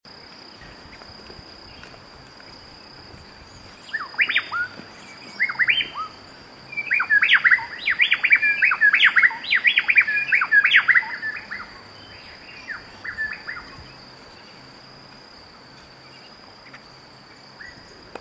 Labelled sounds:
Whiskered Wren (Pheugopedius mystacalis)
- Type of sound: song
- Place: Azulita area Merida, Venezuela
- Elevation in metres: 2500
- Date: 2000-05-11 00:00